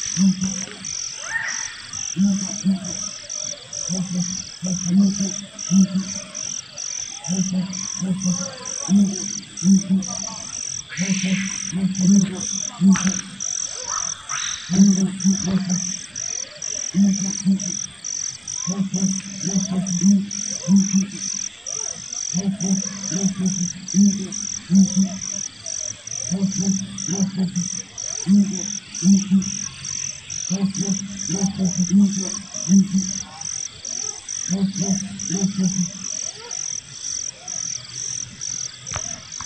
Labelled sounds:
Southern Ground Hornbill (Bucorvus leadbeateri)
- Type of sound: song